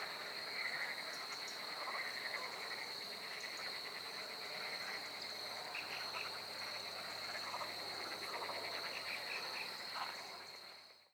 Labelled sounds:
White-throated Kingfisher (Halcyon smyrnensis)